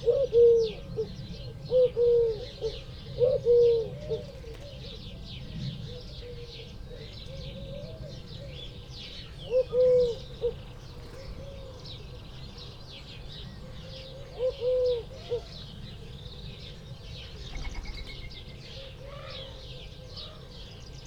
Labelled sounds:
Eurasian Collared Dove (Streptopelia decaocto)